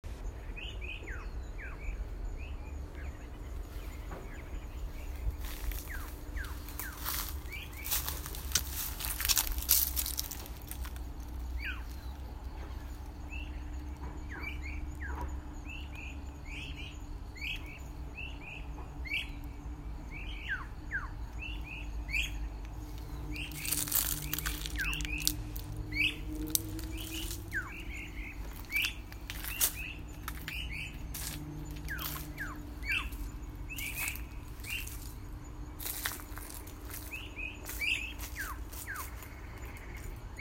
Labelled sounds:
Greater Necklaced Laughingthrush (Pterorhinus pectoralis)
- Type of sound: call
- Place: Hong Kong, Sha Tin District, New Territories, China
- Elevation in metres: 250
- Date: 2018-10-29 11:30
- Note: Unseen bird found in mixed woodland habitat